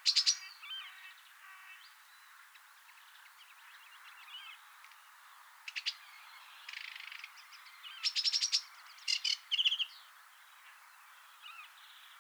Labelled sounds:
Sedge Warbler (Acrocephalus schoenobaenus)
- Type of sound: song